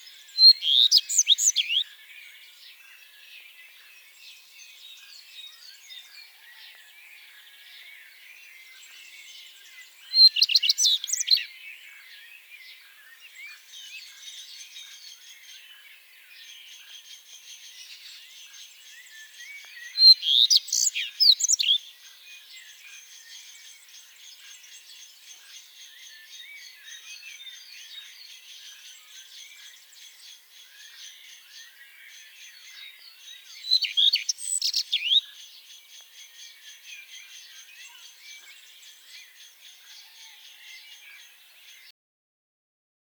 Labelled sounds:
Common Redstart (Phoenicurus phoenicurus)
- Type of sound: song